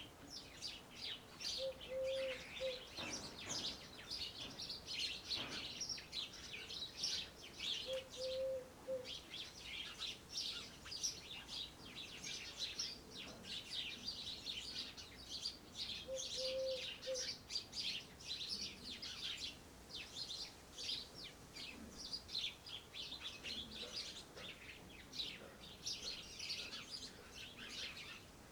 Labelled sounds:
House Sparrow (Passer domesticus)
- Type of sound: call